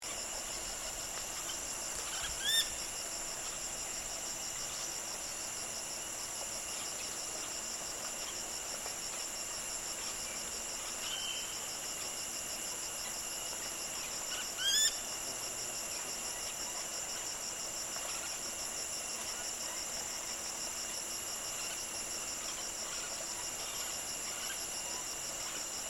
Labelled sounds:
Rufous Woodpecker (Micropternus brachyurus)
- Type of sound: call
- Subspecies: badiosus
- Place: Sabah; Sepilok, Rainforest Discovery Centre (within 1km), Malaysia
- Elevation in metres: 40
- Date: 2009-10-14